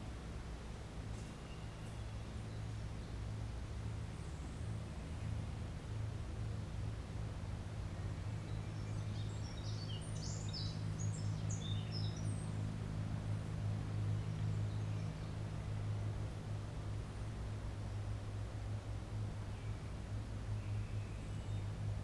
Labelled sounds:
Rufous-browed Wren (Troglodytes rufociliatus)
- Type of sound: song